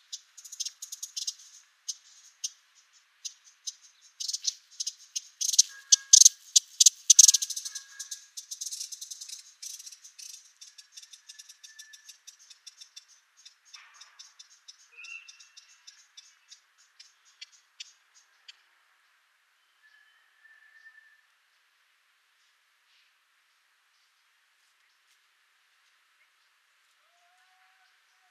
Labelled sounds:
Broad-billed Hummingbird (Cynanthus latirostris)
- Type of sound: call